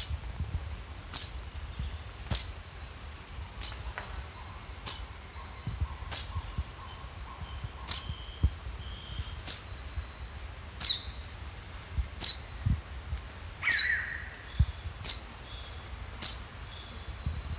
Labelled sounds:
Scarlet-and-white Tanager (Chrysothlypis salmoni)
- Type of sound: duet